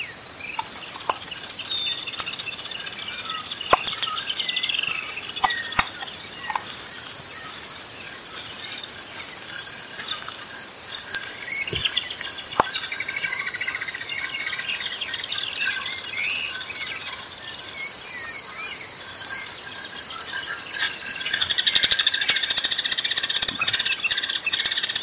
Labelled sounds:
Curve-billed Reedhaunter (Limnornis curvirostris)
- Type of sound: song
- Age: adult
- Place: Mostardas, Mostardas, Rio Grande do Sul, Brazil
- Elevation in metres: 10
- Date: 2021-11-08 7:00